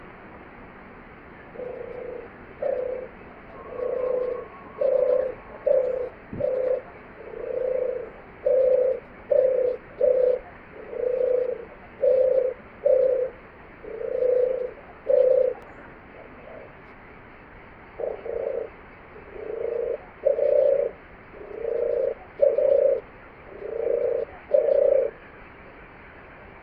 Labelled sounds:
European Turtle Dove (Streptopelia turtur)
- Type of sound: song
- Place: Località Poderone, Magliano in Toscana, Grosseto, Italy
- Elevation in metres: 130
- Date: 2013-07-14 21:00